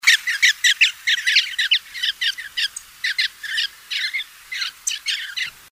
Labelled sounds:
Raimondi's Yellow Finch (Sicalis raimondii)
- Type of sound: flight call
- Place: Lomas de Lachay, Lima, Peru
- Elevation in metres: 550
- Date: 2011-01-16